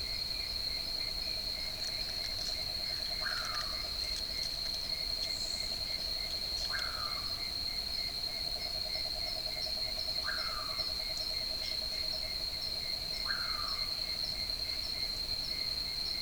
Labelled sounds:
Ocellated Poorwill (Nyctiphrynus ocellatus)
- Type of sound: song